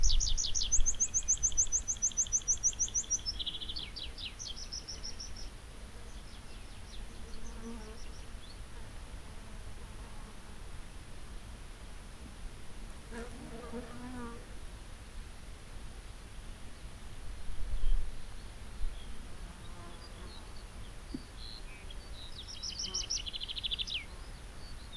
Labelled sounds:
Tree Pipit (Anthus trivialis)
- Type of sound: song
- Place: Trento, Provincia di Trento, Trentino-Alto Adige, Italy
- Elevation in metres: 1700
- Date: 2017-05-14 10:10